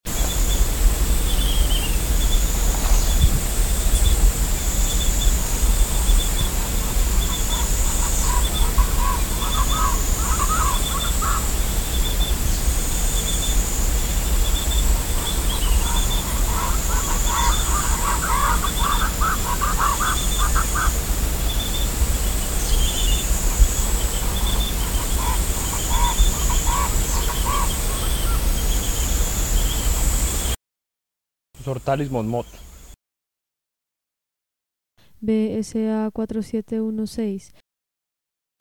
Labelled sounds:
Chestnut-winged Chachalaca (Ortalis garrula)
- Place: Sin descripcion del lugar de colecta-Córdoba, Colombia
- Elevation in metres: 120
- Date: 1996-08-16